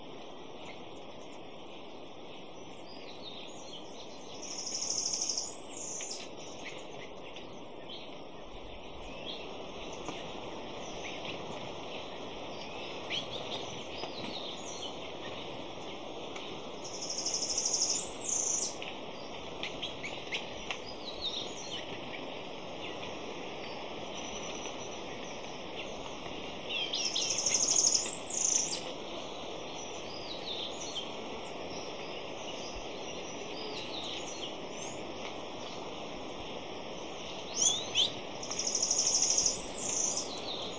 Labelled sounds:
Tropical Parula (Setophaga pitiayumi)
- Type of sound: song